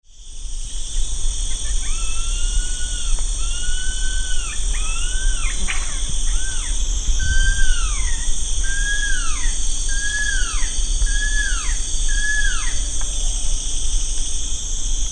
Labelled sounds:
Long-billed Woodcreeper (Nasica longirostris)
- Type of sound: song?
- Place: Sabalillo, Loreto, Peru
- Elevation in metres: 100
- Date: 2009-04-28 17:00